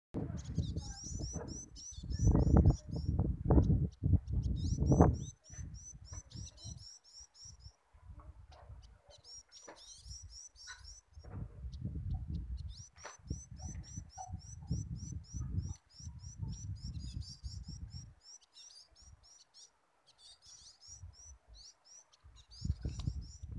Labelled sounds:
Red-cheeked Cordon-bleu (Uraeginthus bengalus)
- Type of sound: call
- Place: kwakilusu, oloitoktok, Kenya
- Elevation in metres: 1400
- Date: 2017-06-16 11:05
- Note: a group of 4 birds calling on top of a bush